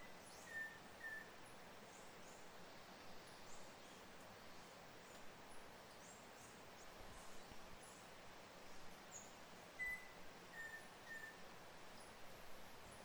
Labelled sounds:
Black-faced Antthrush (Formicarius analis)
- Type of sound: song